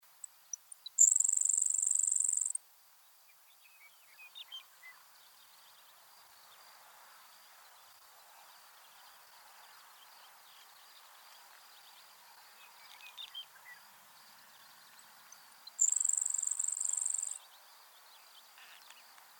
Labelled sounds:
Grasshopper Sparrow (Ammodramus savannarum)
- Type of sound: song
- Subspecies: perpallidus
- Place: Old Mission Dam, San Diego River, San Diego County, United States
- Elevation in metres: 100
- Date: 1997-03-30
- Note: same territory as the recordings on 23 March, so presumably the same bird